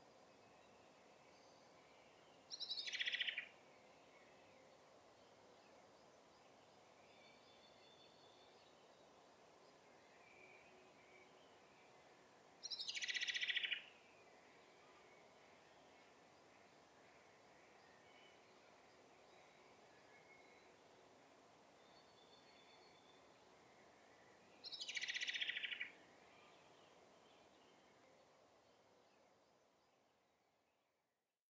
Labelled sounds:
Common Blackbird (Turdus merula)
- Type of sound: alarm call